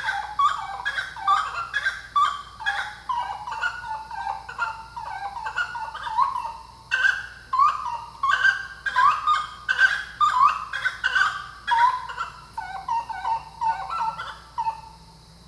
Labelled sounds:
Grey-cowled Wood Rail (Aramides cajaneus)